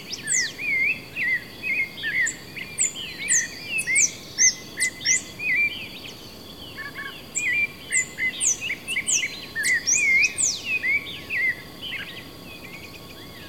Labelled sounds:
Rufous-bellied Thrush (Turdus rufiventris)
- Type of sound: song